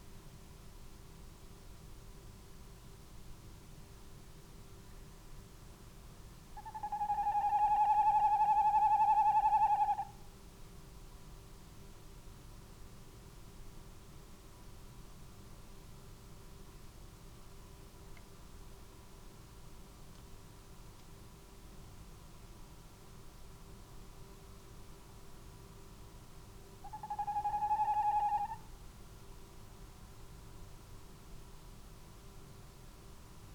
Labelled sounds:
Tawny Owl (Strix aluco)